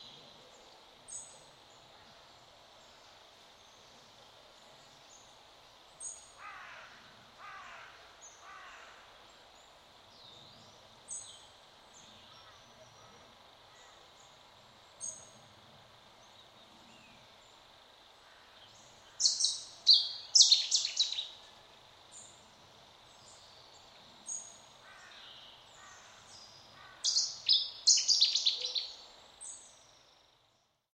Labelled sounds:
Cetti's Warbler (Cettia cetti)
- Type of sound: song